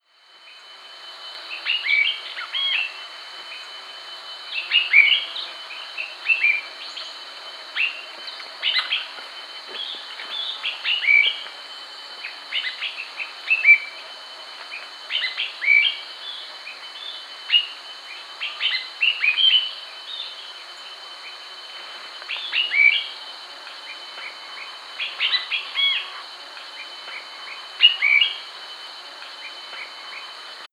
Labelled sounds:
Ashy Bulbul (Hemixos flavala)
- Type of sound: song
- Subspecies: flavala
- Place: Back to Nature Eco Resort - Pokhara, Kaski, Gandaki Province, Nepal
- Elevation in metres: 1000
- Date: 2023-10-31 16:12